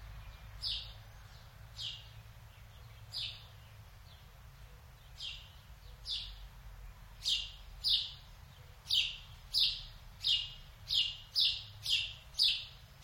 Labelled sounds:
House Sparrow (Passer domesticus)